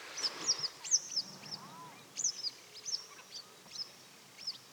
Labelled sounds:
Western Yellow Wagtail (Motacilla flava)
- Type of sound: flight call
- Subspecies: leucocephala
- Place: Zereg, Khovd, Mongolia
- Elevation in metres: 1100
- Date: 2022-09-04 08:30